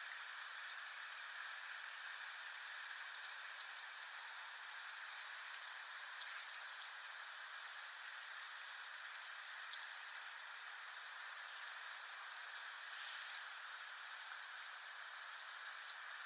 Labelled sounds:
Long-tailed Tit (Aegithalos caudatus)